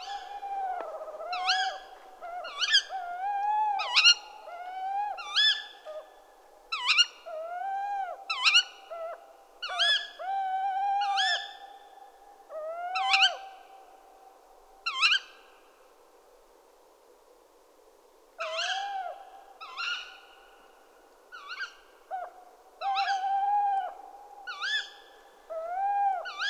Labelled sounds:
Tawny Owl (Strix aluco)